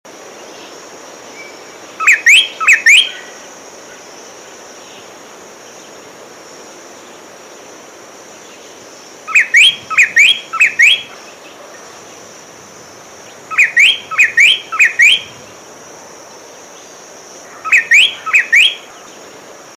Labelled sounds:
Long-billed Wren (Cantorchilus longirostris)
- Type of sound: song
- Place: Balneário Pontal, Itapoá, SC, Brazil
- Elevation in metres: 6
- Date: 2008-12-25 19:12
- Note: Song from one bird